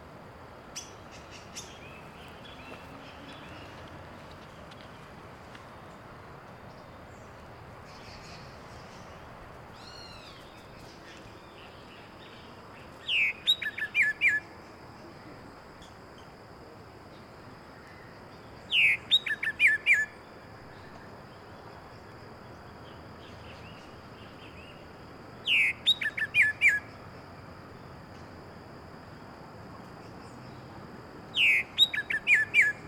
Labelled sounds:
Blue-grey Saltator (Saltator coerulescens)